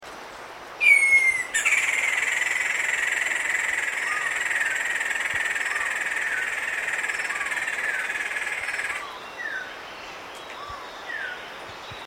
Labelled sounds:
Yellow-billed Cacique (Amblycercus holosericeus)
- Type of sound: call
- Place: Cana, Darien Province, Panama
- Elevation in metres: 500
- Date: 2009-06-28 7:00